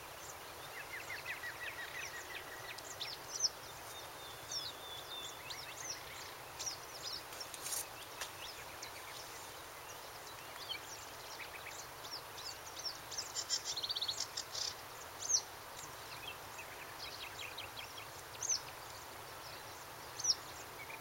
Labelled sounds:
Sedge Warbler (Acrocephalus schoenobaenus)
- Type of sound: song